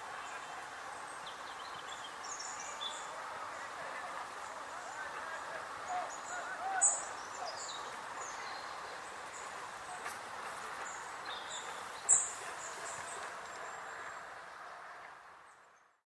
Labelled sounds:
European Robin (Erithacus rubecula)